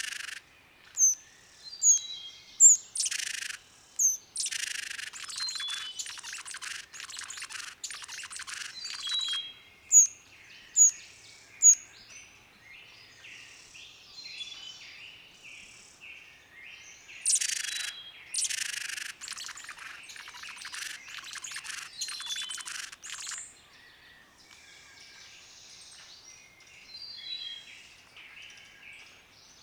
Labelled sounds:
Amethyst-throated Mountaingem (Lampornis amethystinus)
- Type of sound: song